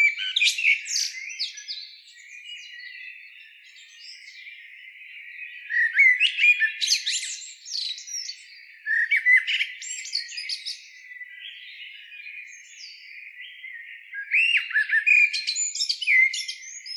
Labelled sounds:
Common Blackbird (Turdus merula)
- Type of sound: song